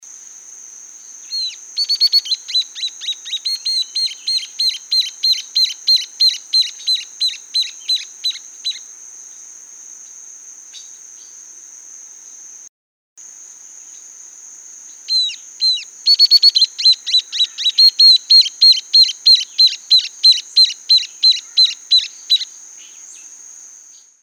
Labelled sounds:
Pied Puffbird (Notharchus tectus)
- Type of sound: song
- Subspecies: tectus
- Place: Parque Nacional da Amazônia, Brazil
- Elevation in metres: 50
- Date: 2000-11-22 14:33
- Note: Single bird in cecropia beside alojamento at Uruá. Natural. Two minutes deleted between vocalisations